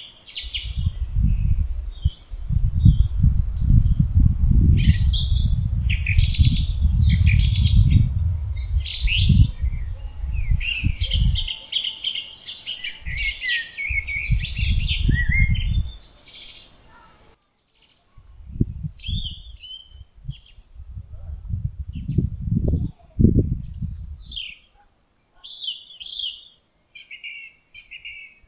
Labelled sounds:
Song Thrush (Turdus philomelos)
- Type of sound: bird